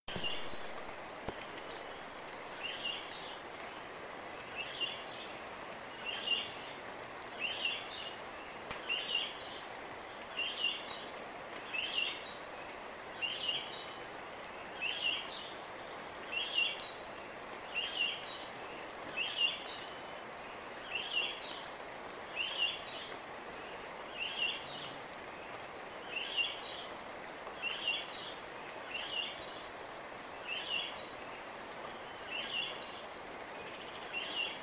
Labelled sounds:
White-tailed Ant Thrush (Neocossyphus poensis)
- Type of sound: call
- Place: Bwindi NP, Uganda
- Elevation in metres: 2100
- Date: 2018-05-22 08:30